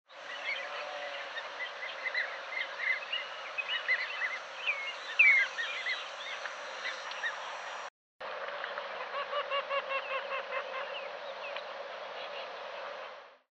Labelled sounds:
Andaman Teal (Anas albogularis)
- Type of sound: call
- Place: Road to Chidya Tapu, South Andaman County, Andaman and Nicobar Islands, India
- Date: 2017-04-25 10:15